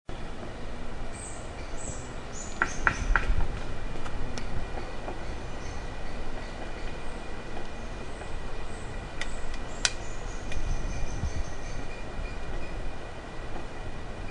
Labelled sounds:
Reddish Hermit (Phaethornis ruber)
- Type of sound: song
- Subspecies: ruber
- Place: Tucuruí dam, right bank of the lake, Brazil
- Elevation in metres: 70
- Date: 2006-08-24 07:30
- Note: terra firme forest fragment